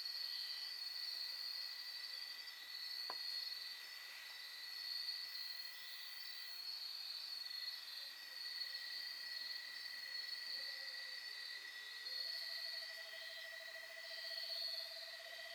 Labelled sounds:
Middle American Screech Owl (Megascops guatemalae)
- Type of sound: song